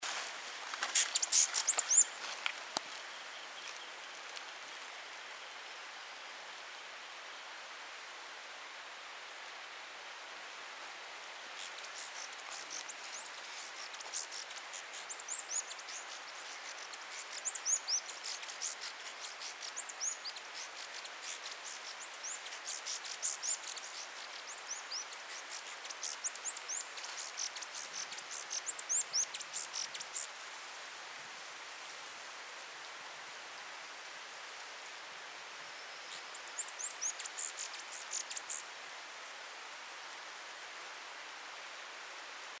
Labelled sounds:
Neblina Metaltail (Metallura odomae)
- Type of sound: call
- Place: Cerro Chinguela, W slope, Piura, Peru
- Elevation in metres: 3100
- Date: 2014-06-13 07:00
- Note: Chase vocalizations in response to playback (of M. eupogon) from two individuals as they chased one another around the edge of the elfin forest patch, occasionally perching